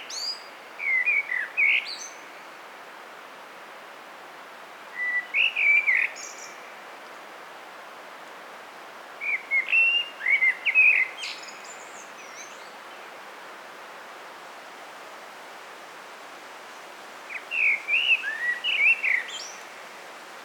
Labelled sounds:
Common Blackbird (Turdus merula)
- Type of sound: song